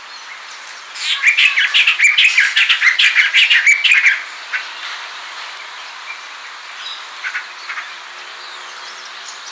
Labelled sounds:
Rufous-backed Wren (Campylorhynchus capistratus)
- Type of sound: call, song
- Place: Planes de Renderos, San Salvador Department, El Salvador
- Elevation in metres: 900
- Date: 2018-05-08 06:20